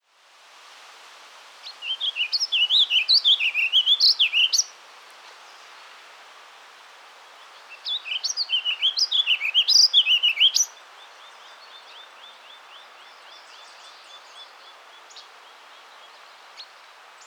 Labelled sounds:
Warbling Vireo (Vireo gilvus)
- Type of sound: song
- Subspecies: gilvus
- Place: Heritage Parkway, Okotoks, Alberta, Canada
- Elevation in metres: 1000
- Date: 2018-06-08 09:46